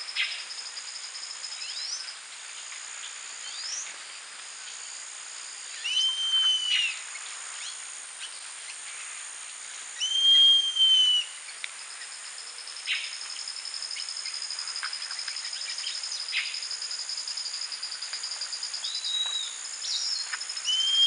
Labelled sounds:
Rusty-margined Flycatcher (Myiozetetes cayanensis)